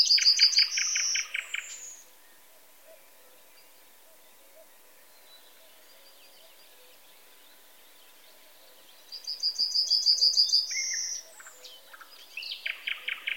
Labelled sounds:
Thrush Nightingale (Luscinia luscinia)
- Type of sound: song